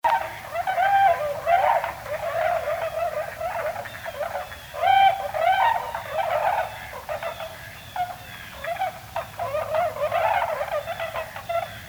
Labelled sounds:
Tundra Swan (Cygnus columbianus)
- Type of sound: call
- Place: Mason Neck State Park, Fairfax County, Virginia, United States
- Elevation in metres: 0
- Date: 2018-11-30 11:00
- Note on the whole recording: About 70 birds about 200ft away in a small marshy bay